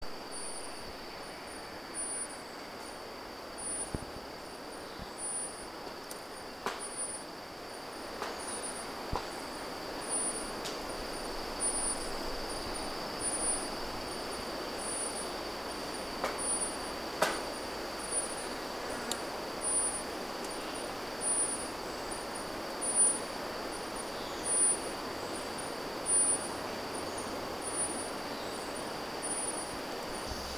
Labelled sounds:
Bornean Stubtail (Urosphena whiteheadi)
- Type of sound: song
- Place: Mount Kinabalu, Bukit Ular trail, Sabah, Borneo, Malaysia
- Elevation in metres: 1900
- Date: 2010-09-20
- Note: Same individual as XC203289